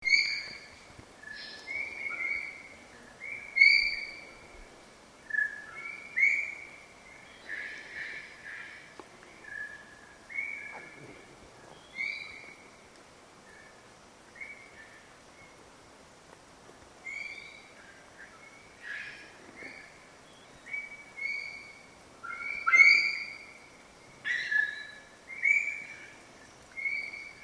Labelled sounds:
Three-wattled Bellbird (Procnias tricarunculatus)
- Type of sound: call, song
- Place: Sierra de Agalta, Sector El Ocotal, Departamento de Olancho, Honduras
- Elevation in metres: 1400
- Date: 2018-09-15 11:00